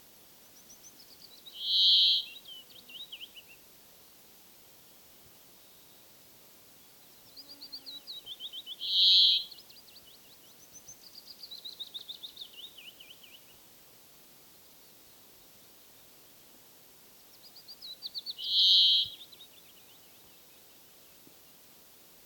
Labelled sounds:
Brambling (Fringilla montifringilla)
- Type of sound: song
- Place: Vedungsfjällen, Idre, Härjedalen, Sweden
- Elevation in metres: 900
- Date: 2019-06-19 08:12
- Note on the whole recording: Recorded: Other distinguishable species: General observations:Stand of spruces on a mountainside, close to mountain birch treeline. A male brambling sings from the top of a spruce. Classification and rendering: NatureGuides (2020), Birds of Western Palearctic. Recording equipment: Zoom SGH-6 Shotgun Mic Capsule, Zoom H5 Recorder